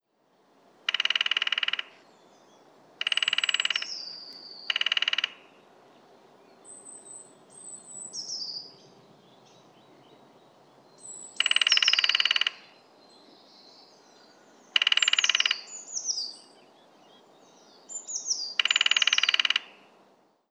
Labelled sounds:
Lesser Spotted Woodpecker (Dryobates minor)
- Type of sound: drumming
- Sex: male
- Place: Baggböle, Umeå, Västerbottens län, Sweden
- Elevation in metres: 10
- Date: 2022-03-07 09:00